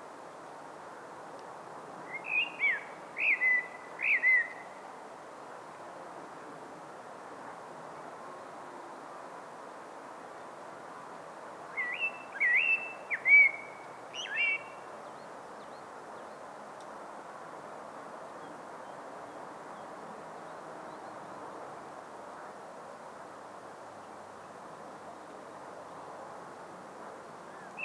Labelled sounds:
Common Blackbird (Turdus merula)